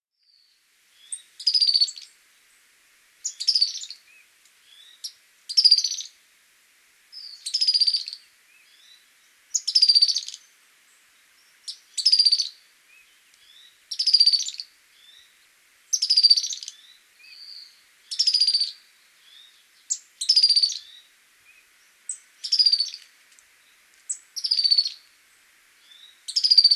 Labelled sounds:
Marcapata Spinetail (Cranioleuca marcapatae)
- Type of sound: song
- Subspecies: weskei
- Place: Apaya-Andamarca road, Junín, Peru
- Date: 2008-08-07 07:15
- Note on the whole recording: ID certainty 100%. (Archiv. tape 538 side A track 125 seq. A)